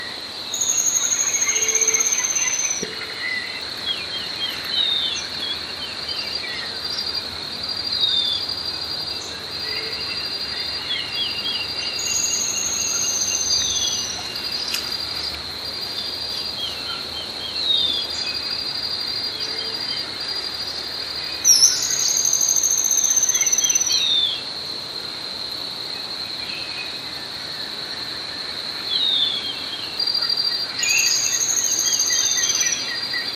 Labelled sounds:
White-wedged Piculet (Picumnus albosquamatus)
- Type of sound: call
- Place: Parque Estadual Altamiro de Moura Pacheco, Goianápolis, Goiás, Brazil
- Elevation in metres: 800
- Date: 2021-06-15 8:05